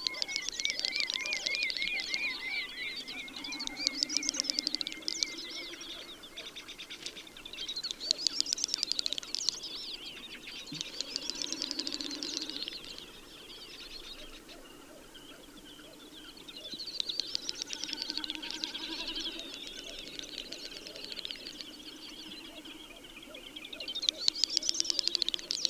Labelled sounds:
Great Snipe (Gallinago media)
- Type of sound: song